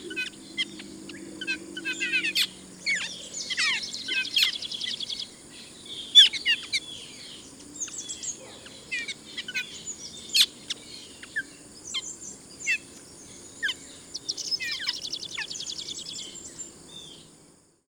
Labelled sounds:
Metallic Starling (Aplonis metallica)
- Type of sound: call